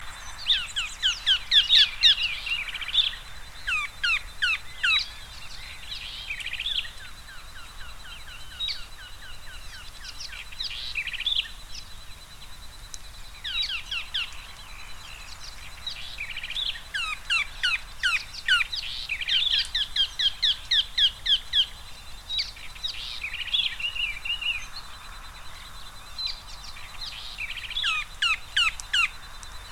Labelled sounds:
Serra Antwren (Formicivora serrana)
- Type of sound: call
- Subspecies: littoralis
- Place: Arraial do Cabo, Rio de Janeiro, Brazil
- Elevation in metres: 0
- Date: 2004-07-27 07:45
- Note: ID certainty 100%. (Archiv. tape 324 side B track 31 seq. A)